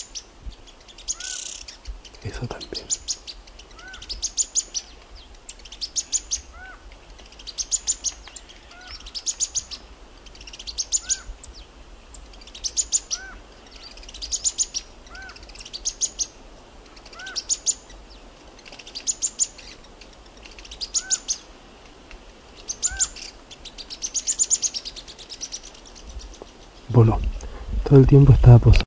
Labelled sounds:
Streaked Xenops (Xenops rutilans)